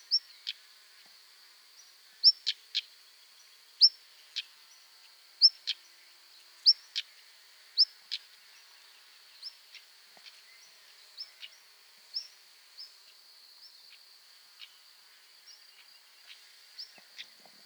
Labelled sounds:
European Stonechat (Saxicola rubicola)